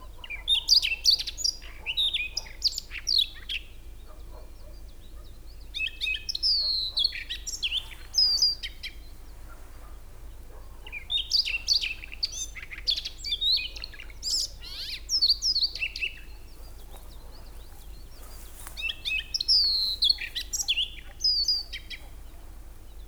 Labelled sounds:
Siberian Rubythroat (Calliope calliope)
- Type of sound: song